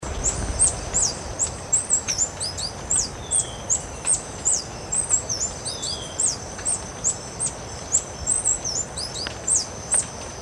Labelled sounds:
Stripe-throated Hermit (Phaethornis striigularis)
- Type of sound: song
- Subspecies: subrufescens
- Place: Pichincha: Río Guaycuyacu, Ecuador
- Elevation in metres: 550
- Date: 2008-02-17 07:10
- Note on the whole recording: Different bird from other recorded same date. Edge of humid secondary forest